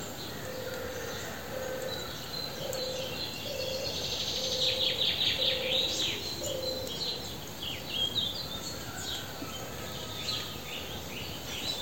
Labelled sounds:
European Turtle Dove (Streptopelia turtur)
- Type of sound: song